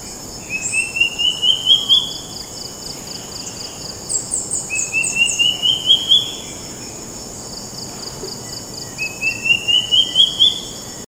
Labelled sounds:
Square-tailed Drongo-Cuckoo (Surniculus lugubris)
- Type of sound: song